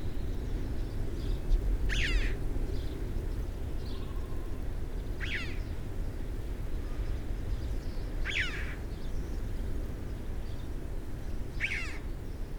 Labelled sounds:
Red-billed Chough (Pyrrhocorax pyrrhocorax)